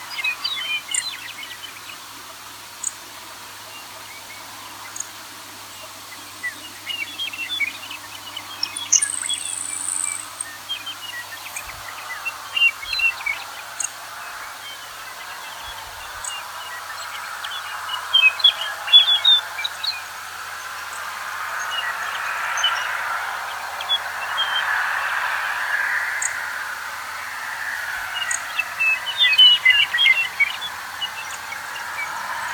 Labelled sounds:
Grasshopper Sparrow (Ammodramus savannarum)
- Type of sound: call, song
- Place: Hwy. 89 at milepost 282, Peeples Valley, Yavapai County, Arizona, United States
- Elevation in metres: 1400
- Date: 2017-08-07 05:30